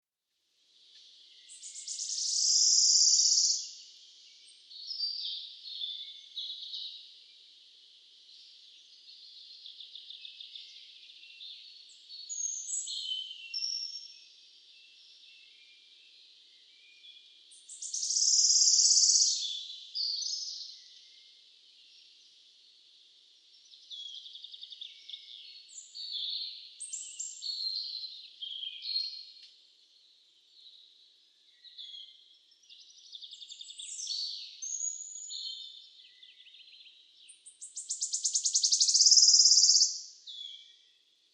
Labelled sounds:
Wood Warbler (Phylloscopus sibilatrix)